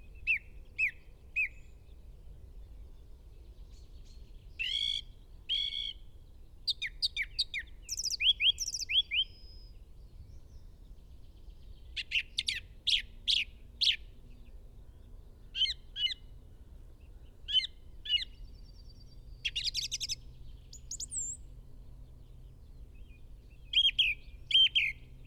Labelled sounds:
Song Thrush (Turdus philomelos)
- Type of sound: song